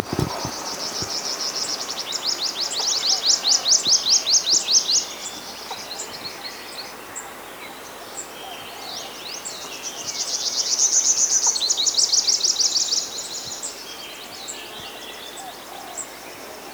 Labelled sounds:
Purple Sunbird (Cinnyris asiaticus)
- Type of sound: song
- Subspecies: intermedius
- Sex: male
- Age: adult
- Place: Khuang Pao, Chom Thong District, Chiang Mai, Thailand
- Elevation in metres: 300
- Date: 2024-02-27 16:00